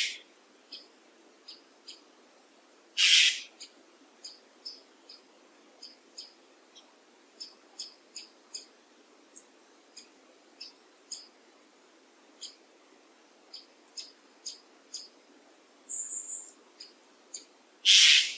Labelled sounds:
Eurasian Jay (Garrulus glandarius)
- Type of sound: alarm call